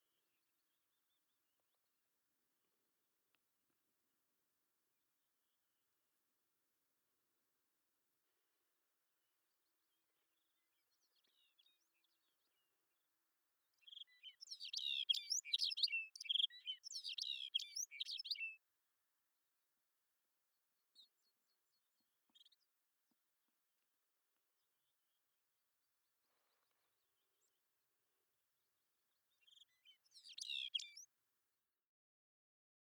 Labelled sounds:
Lapland Longspur (Calcarius lapponicus)
- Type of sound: song